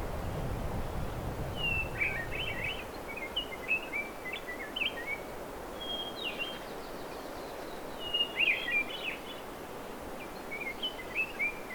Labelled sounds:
Hermit Thrush (Catharus guttatus)
- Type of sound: song